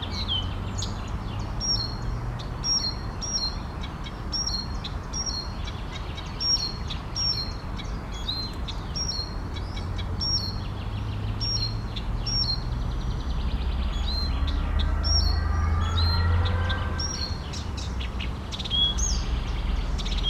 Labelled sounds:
Blyth's Reed Warbler (Acrocephalus dumetorum)
- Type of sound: song